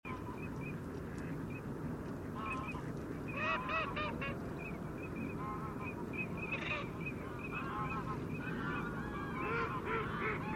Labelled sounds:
Eurasian Teal (Anas crecca)
- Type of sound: call
- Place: Birieux, Ain, Auvergne-Rhône-Alpes, France
- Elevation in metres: 280
- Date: 2018-12-28 08:00